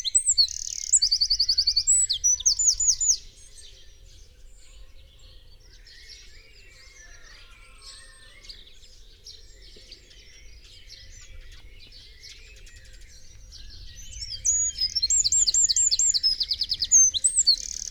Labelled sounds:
Eurasian Wren (Troglodytes troglodytes)
- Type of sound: song